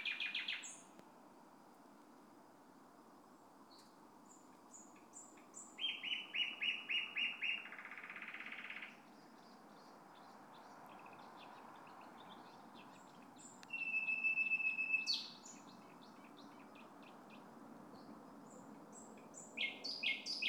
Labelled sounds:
Common Nightingale (Luscinia megarhynchos)
- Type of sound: song